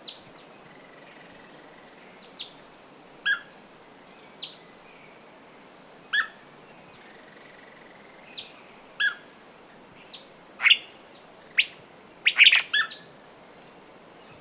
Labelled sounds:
Olivaceous Elaenia (Elaenia mesoleuca)
- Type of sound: chamado